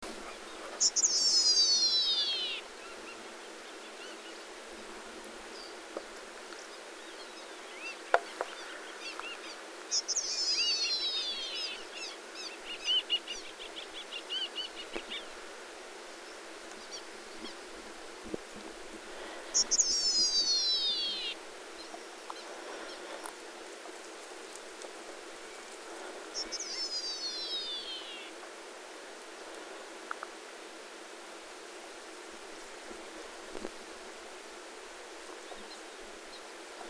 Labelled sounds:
Yellowish Pipit (Anthus lutescens)
- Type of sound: song
- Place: Sucupira - Santa Cruz Cabrália, Bahia, Brazil
- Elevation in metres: 80
- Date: 2017-05-09 07:00
- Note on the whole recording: FCF2094 - Fonoteca Casa da Floresta